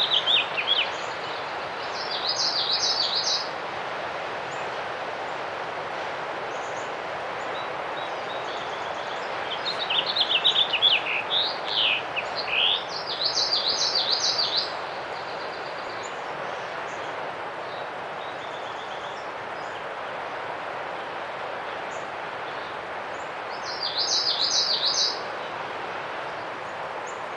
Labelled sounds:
Common Yellowthroat (Geothlypis trichas)
- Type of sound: song